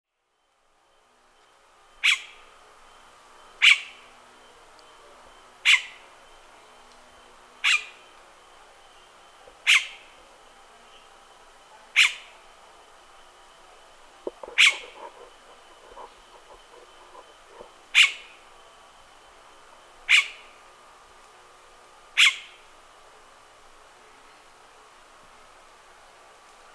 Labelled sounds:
Yellow-rumped Cacique (Cacicus cela)
- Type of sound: chamado
- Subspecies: cela
- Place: RPPN Canguçu - Sede, Brazil
- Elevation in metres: 175
- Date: 2019-09-17 14:15